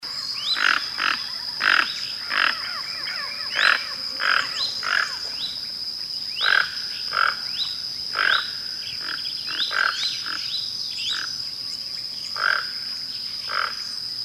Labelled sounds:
Toco Toucan (Ramphastos toco)
- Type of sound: song
- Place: Salta: Pacha K'Anchay, entrance road to PN El Rey, Argentina
- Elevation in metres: 830
- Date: 2019-01-27 08:30